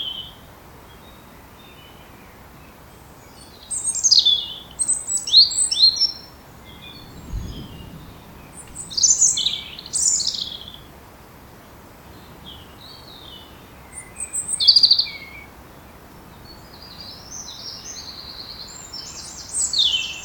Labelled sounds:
European Robin (Erithacus rubecula)
- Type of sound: song